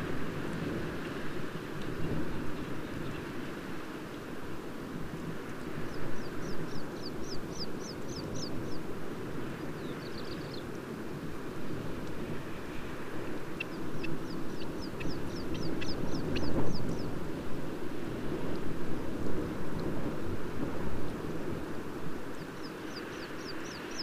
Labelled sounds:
Rock Partridge (Alectoris graeca)
- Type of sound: calls / song